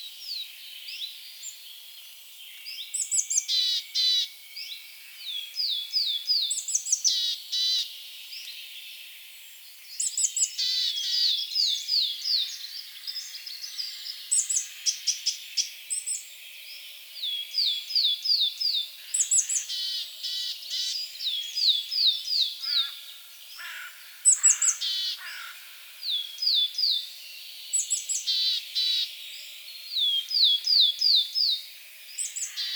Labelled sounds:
Willow Tit (Poecile montanus)
- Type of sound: call, song
- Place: Hagenheimer Wald near Hofstetten, Landsberg /Lech, Oberbayern, Bayern, Germany
- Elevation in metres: 700
- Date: 2016-05-27 05:53
- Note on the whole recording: In the middle of a mixed forest two Willow Tits in their breeding territory are calling and singing